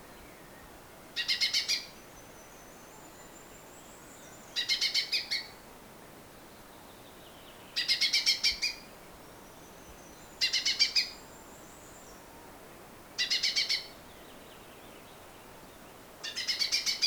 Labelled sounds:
Common Chaffinch (Fringilla coelebs)
- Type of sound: call